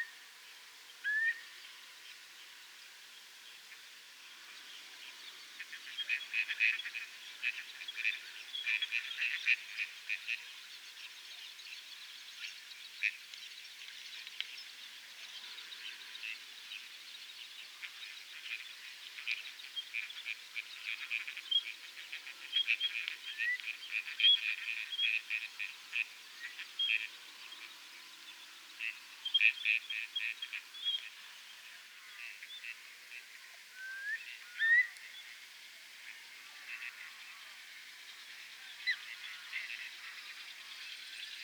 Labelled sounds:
Gadwall (Mareca strepera)